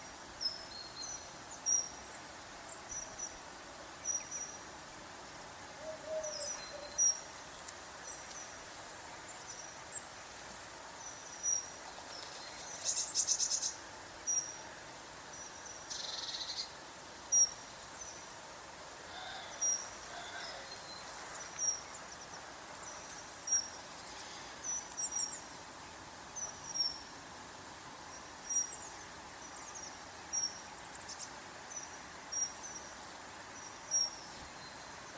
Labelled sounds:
Dunnock (Prunella modularis)
- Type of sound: call